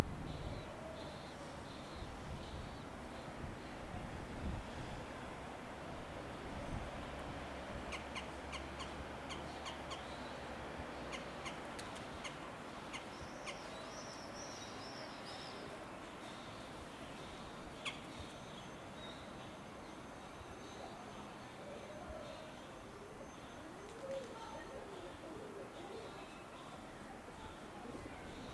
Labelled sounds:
Western Jackdaw (Coloeus monedula)
- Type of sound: begging call, flight call
- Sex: female, male
- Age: adult, nestling
- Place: Arrondissement de Quimper (near Quimper), Finistère, Bretagne, France
- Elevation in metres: 20
- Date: 2023-05-12 10:44